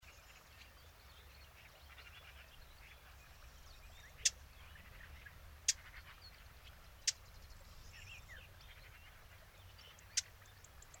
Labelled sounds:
Eurasian Blackcap (Sylvia atricapilla)
- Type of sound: song
- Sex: male
- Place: Alto Guadalquivir (near Villafranca de Córdoba), Córdoba, Andalucía, Spain
- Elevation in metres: 170
- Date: 2018-03-22
- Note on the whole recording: Grabado en una pequeña charca con escasos matorrales alrededor